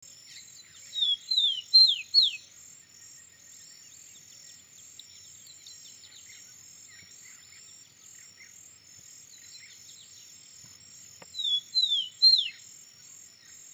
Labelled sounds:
Rufous-collared Sparrow (Zonotrichia capensis)
- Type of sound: song
- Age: adult
- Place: Porto Seguro, Bahia, Brazil
- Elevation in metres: 80
- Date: 2019-10-10 06:00
- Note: FCF 2791